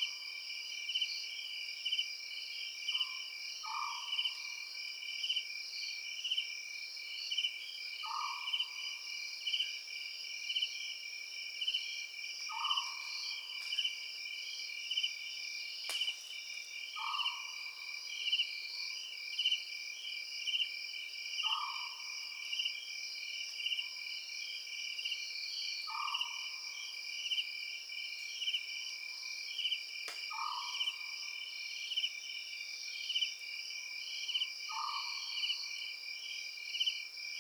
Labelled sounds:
African Scops Owl (Otus senegalensis)
- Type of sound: call